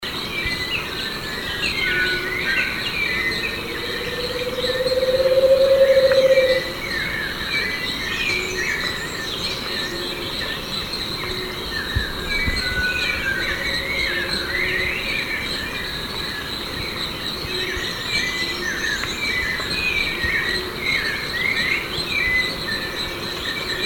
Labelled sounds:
Scaled Antpitta (Grallaria guatimalensis)
- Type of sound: song
- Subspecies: regulus
- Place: Loja: Celica mts: E Alamor: Tierra Colorada, Ecuador
- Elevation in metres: 1650
- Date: 1991-02-11 06:00